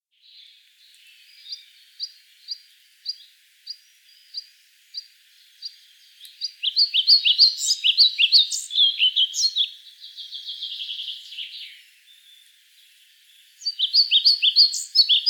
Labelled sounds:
European Pied Flycatcher (Ficedula hypoleuca)
- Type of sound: song
- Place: Riesewohld, Dithmarschen, Schleswig-Holstein, Germany
- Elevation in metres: 23
- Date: 2011-05-08